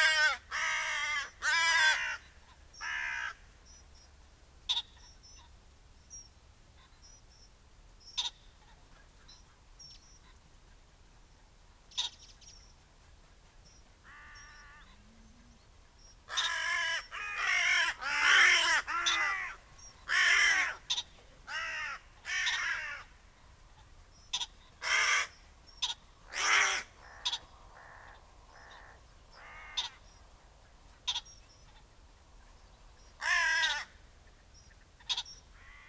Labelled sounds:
Carrion Crow (Corvus corone)